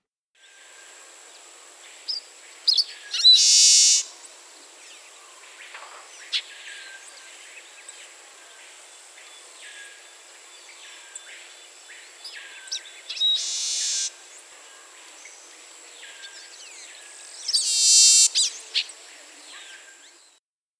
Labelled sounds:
Red-breasted Blackbird (Leistes militaris)
- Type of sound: call, song
- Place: BDFFP, Amazonas state, Brazil
- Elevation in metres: 110
- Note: Interval between repetitions of vocalizations shortened